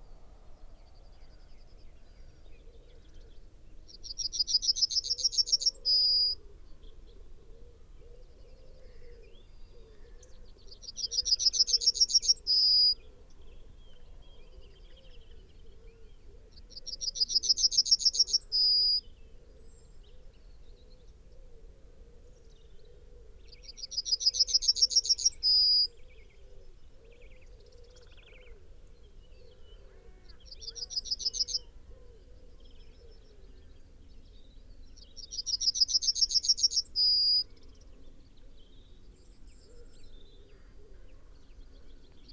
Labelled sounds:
Yellowhammer (Emberiza citrinella)
- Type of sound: song